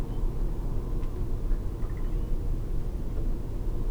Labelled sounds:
Black-billed Cuckoo (Coccyzus erythropthalmus)
- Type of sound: nocturnal flight call
- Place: Elkins Park, PA, United States
- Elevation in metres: 60
- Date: 2014-05-21 02:05